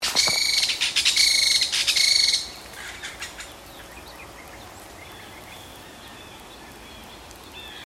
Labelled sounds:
Belted Kingfisher (Megaceryle alcyon)
- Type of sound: call
- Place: Johns Island, Charleston County, South Carolina, United States
- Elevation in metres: 0
- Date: 2023-10-11 08:30
- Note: About 10m away along backwater creek